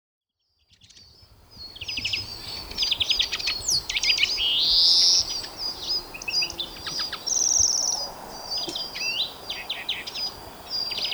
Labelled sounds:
European Greenfinch (Chloris chloris)
- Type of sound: song
- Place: Folldal, Hedmark, Norway
- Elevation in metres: 900
- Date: 2017-07-26 17:16